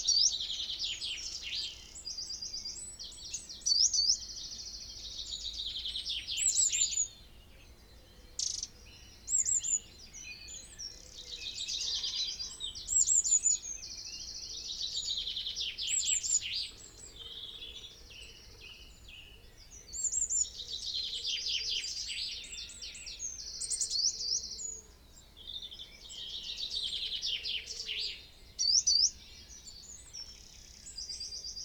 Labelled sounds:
Coal Tit (Periparus ater)
- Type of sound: call